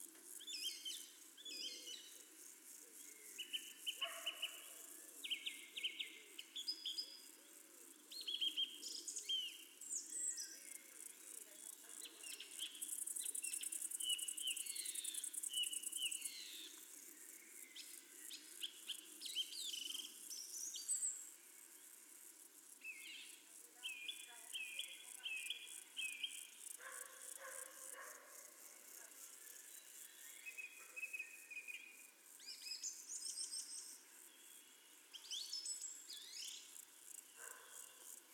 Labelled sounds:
Song Thrush (Turdus philomelos)
- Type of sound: song